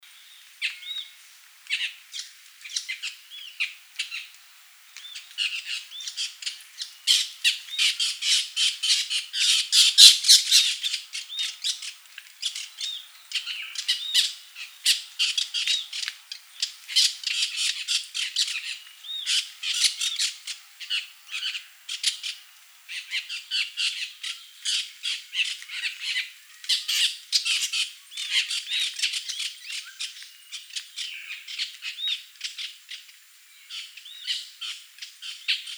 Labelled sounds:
Metallic Starling (Aplonis metallica)
- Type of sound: call
- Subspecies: nitida
- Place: Near Gizo, Ghizo, Western Province, New Georgia Group, Western Province, Solomon Islands
- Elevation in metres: 20
- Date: 2015-09-09 12:28